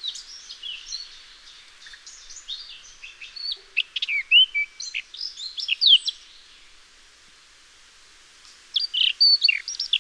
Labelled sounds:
Eurasian Blackcap (Sylvia atricapilla)